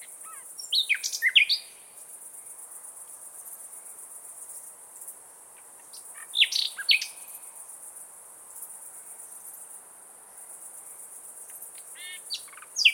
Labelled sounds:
Common Nightingale (Luscinia megarhynchos)
- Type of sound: song